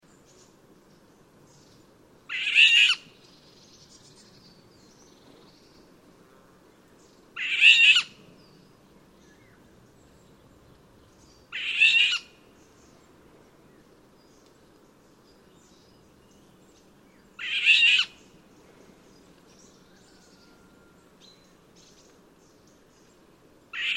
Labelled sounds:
Eurasian Golden Oriole (Oriolus oriolus)
- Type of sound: call
- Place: Montesclado, Pallars Sobirà, Catalunya, Spain
- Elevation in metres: 1200
- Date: 2021-07-29 08:30